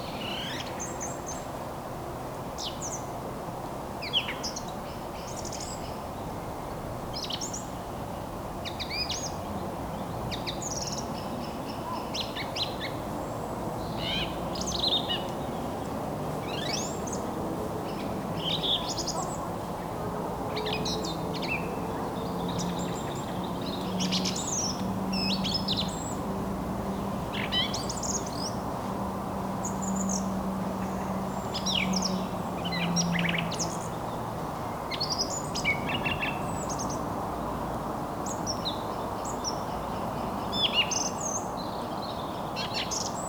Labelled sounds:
Song Thrush (Turdus philomelos)
- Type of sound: song